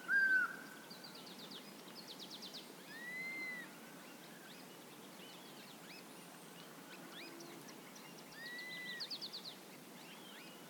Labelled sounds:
Dusky-capped Flycatcher (Myiarchus tuberculifer)
- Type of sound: call